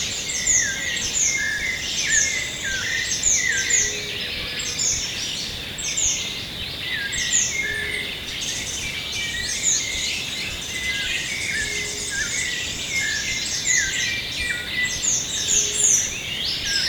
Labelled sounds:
Rufous-bellied Thrush (Turdus rufiventris)
- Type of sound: song